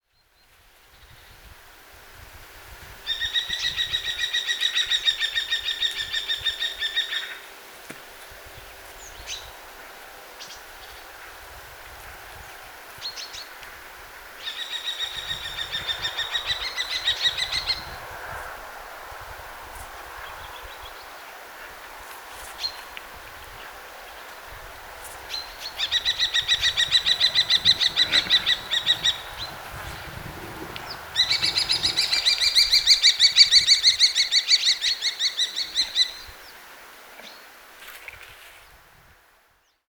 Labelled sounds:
Common Kestrel (Falco tinnunculus)
- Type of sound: begging call
- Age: juvenile
- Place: Viborg, Viborg Municipality, Central Denmark Region, Denmark
- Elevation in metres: 40
- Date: 2022-08-31 13:29